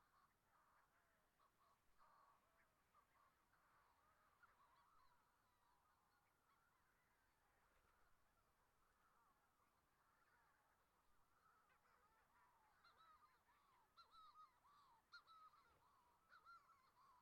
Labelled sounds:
Manx Shearwater (Puffinus puffinus)